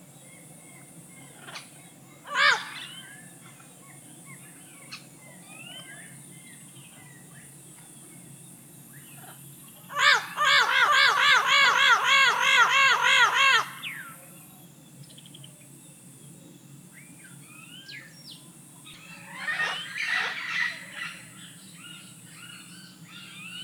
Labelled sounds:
Yellow-headed Amazon (Amazona oratrix)
- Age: adult
- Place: Veinticuatro de Febrero, Jesús Carranza, Veracruz, Mexico
- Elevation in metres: 140
- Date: 2023-04-05 18:00